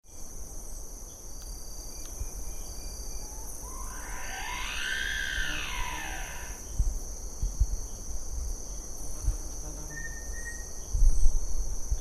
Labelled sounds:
Wattled Guan (Aburria aburri)
- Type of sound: song
- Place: Mindo, Pichincha, Ecuador
- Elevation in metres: 1500
- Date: 2006-05-10 10:00